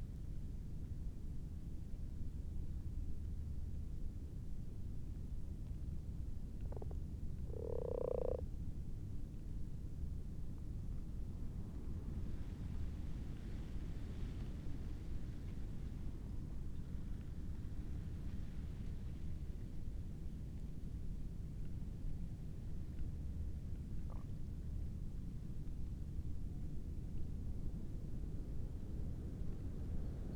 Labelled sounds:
Common Frog (Rana temporaria)
- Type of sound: advertisement call